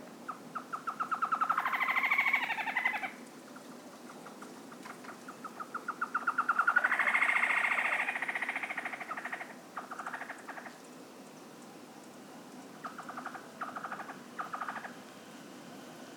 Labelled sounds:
Black-headed Trogon (Trogon melanocephalus)
- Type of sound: call